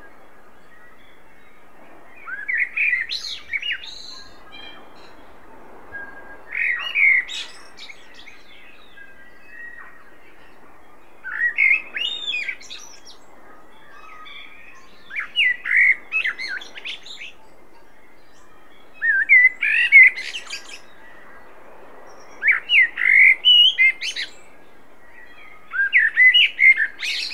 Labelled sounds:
Common Blackbird (Turdus merula)
- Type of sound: song